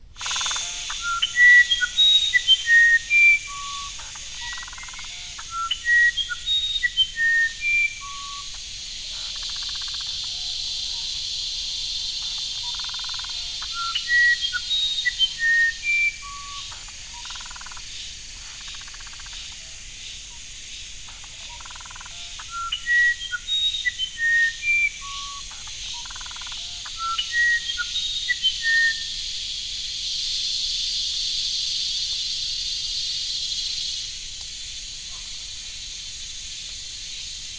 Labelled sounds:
Musician Wren (Cyphorhinus arada)
- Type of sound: song
- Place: Rio Cristalino Jungle Lodge, Mato Grosso, Brazil
- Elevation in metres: 200
- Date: 2005-07-26 10:30
- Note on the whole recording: ID certainty 100%. (Archiv. tape 376 side A track 11 seq. A)